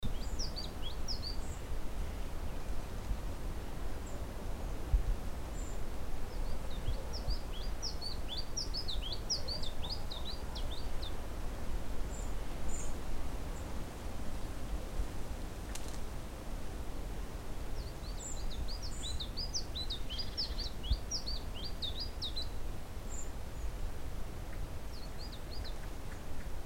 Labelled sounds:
Common Chiffchaff (Phylloscopus collybita)
- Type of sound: song
- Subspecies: tristis
- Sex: male
- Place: North Lincolnshire, England, United Kingdom
- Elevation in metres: 0
- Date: 2020-11-12 12:00
- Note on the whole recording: Bird singing and calling occasionally in hawthorn scrub on the edge of the estuary; a singing bird was at this same location in March 11th - 20th 1989! Bird seen well and photographed